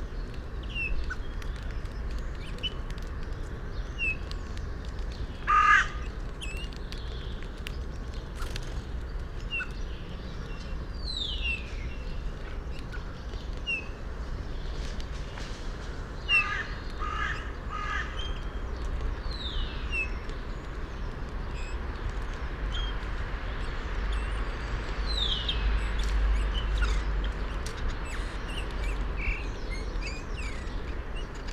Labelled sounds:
Eurasian Bullfinch (Pyrrhula pyrrhula)